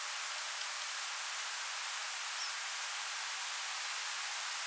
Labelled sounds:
Ortolan Bunting (Emberiza hortulana)
- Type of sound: flight call, nocturnal flight call
- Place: Ida Gerhard, Netherlands
- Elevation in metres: 10
- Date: 2020-08-24 03:35